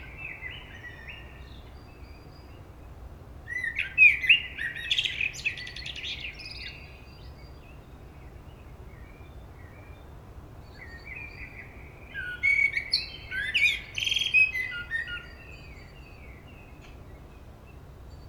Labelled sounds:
Common Blackbird (Turdus merula)
- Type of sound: song